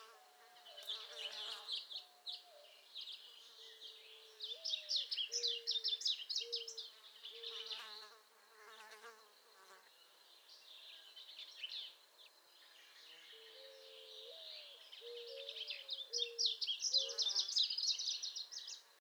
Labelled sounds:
Varied Bunting (Passerina versicolor)
- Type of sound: song